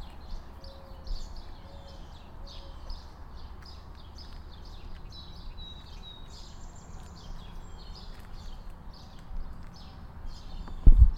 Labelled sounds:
Song Sparrow (Melospiza melodia)
- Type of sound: song